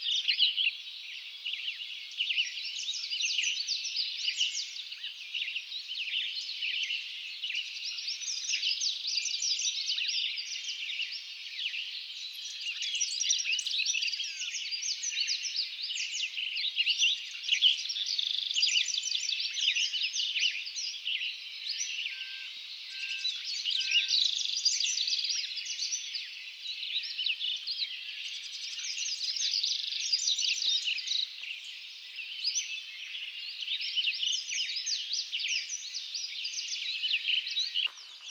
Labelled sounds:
Red-faced Warbler (Cardellina rubrifrons)
- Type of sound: dawn song